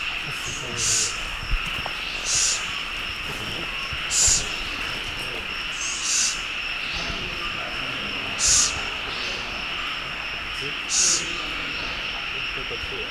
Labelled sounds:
Collared Scops Owl (Otus lettia)
- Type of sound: begging call, call
- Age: juvenile
- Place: Yongchang Elementary School, Taiwan
- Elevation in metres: 240
- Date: 2021-05-06 21:00